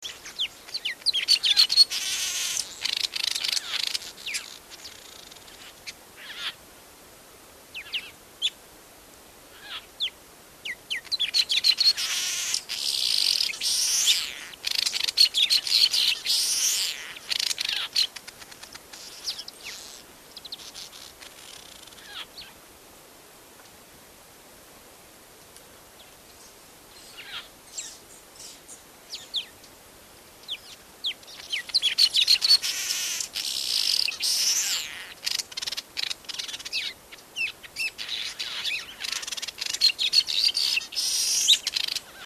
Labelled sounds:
Village Weaver (Ploceus cucullatus)
- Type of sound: call, song
- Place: American Campsite, Langano, Ethiopia
- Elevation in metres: 1666
- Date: 2010-02-27